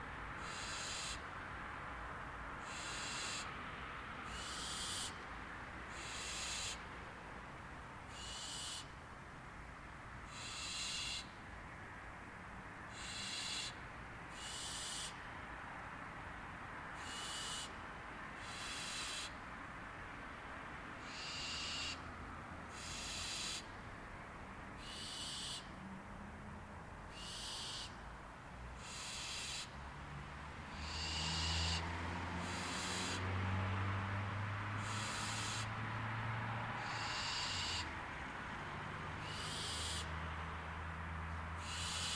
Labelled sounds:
Western Barn Owl (Tyto alba)